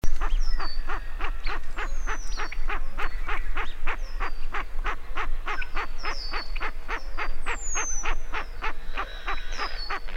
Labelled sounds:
Ring-necked Duck (Aythya collaris)
- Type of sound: call
- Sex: female
- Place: 3 km south of Fishing Lake, SK, Canada
- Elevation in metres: 450
- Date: 2013-06-04 21:11